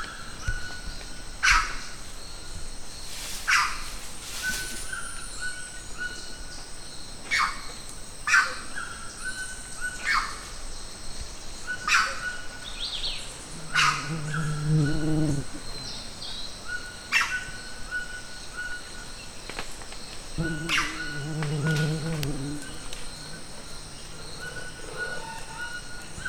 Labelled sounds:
Red-rumped Cacique (Cacicus haemorrhous)
- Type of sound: song